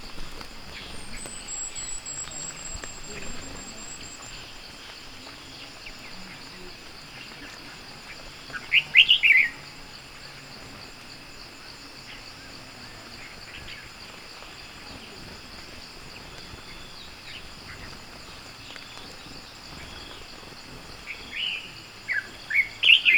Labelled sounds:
Red-whiskered Bulbul (Pycnonotus jocosus)